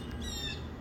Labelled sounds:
Blue Jay (Cyanocitta cristata)
- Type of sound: song
- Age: adult
- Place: New York, New York County, New York, United States
- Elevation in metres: 10
- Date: 2021-10-07 12:30